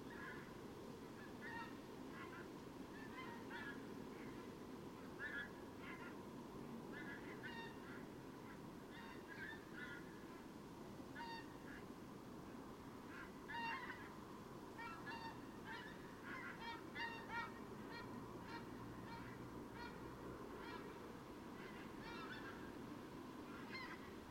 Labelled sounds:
Pink-footed Goose (Anser brachyrhynchus)
- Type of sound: nocturnal flight call